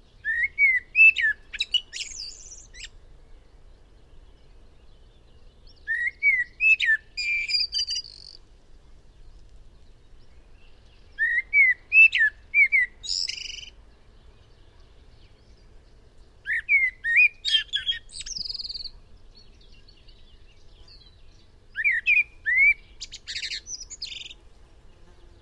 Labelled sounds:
Common Blackbird (Turdus merula)
- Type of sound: song